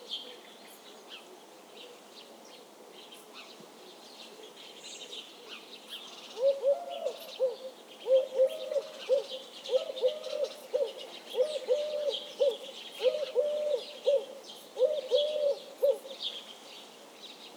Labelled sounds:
Eurasian Collared Dove (Streptopelia decaocto)
- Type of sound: call